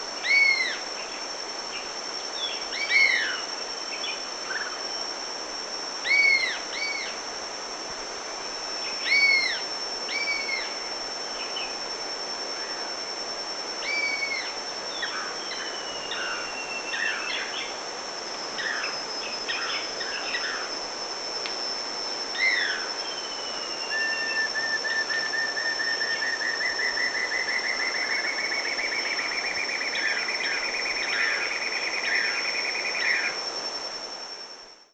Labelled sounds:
Black-and-yellow Broadbill (Eurylaimus ochromalus)